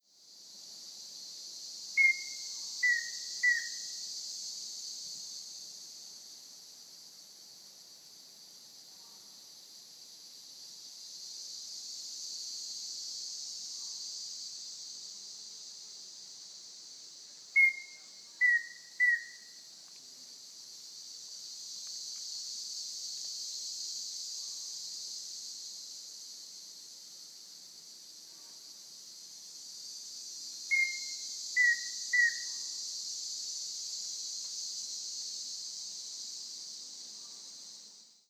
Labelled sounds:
Black-faced Antthrush (Formicarius analis)
- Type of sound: song
- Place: Pipeline Road, Panama
- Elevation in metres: 70
- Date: 2014-06-06 08:00
- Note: lot of cicada hum, bird vocalising close by from leaf litter